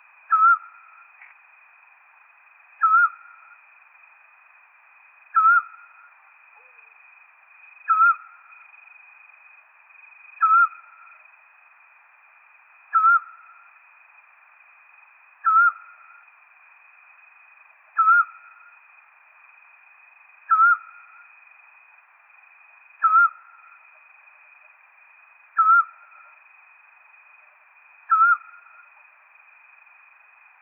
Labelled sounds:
Eurasian Scops Owl (Otus scops)
- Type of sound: song